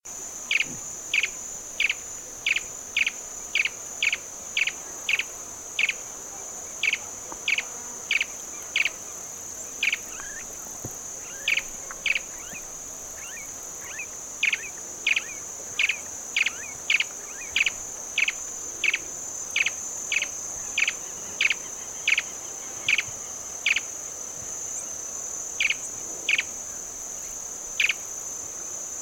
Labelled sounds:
Rusty-backed Antwren (Formicivora rufa)
- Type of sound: call
- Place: Universidade Federal de Goiás, Goiânia., Brazil
- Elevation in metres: 750
- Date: 2016-08-05 17:30
- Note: Femea vocalizando - Area de brejo sujo - formação de espinheiros - Area de alagamento - Margem esquerda do Rio Meia Ponte - Fazenda Samambaia - Campus UFGO